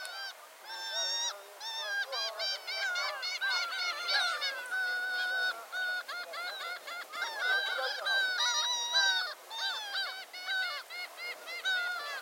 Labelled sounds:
Sooty Gull (Ichthyaetus hemprichii)
- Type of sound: call